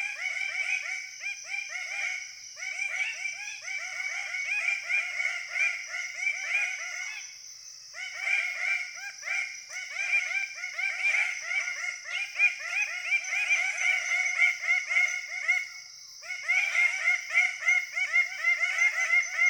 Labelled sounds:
Red Bird-of-paradise (Paradisaea rubra)
- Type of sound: song